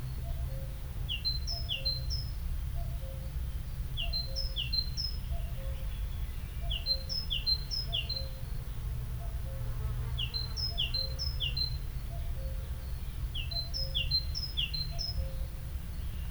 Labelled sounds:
Great Tit (Parus major)
- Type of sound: song
- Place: Brenzone (near Brenzone sul Garda), Provincia di Verona, Veneto, Italy
- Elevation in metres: 320
- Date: 2017-04-30 12:30